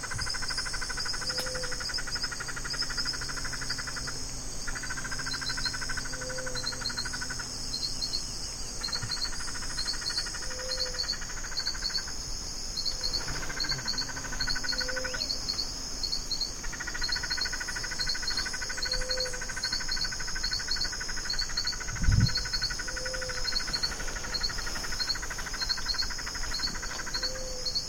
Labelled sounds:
Dusky Spinetail (Synallaxis moesta)
- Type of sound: song